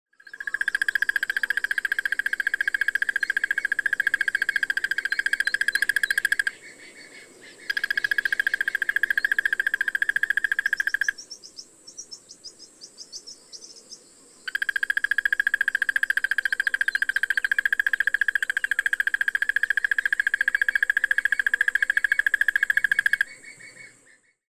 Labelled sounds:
Crested Barbet (Trachyphonus vaillantii)
- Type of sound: song
- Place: Mahango Game reserve, Namibia
- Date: 2016-11-18 9:00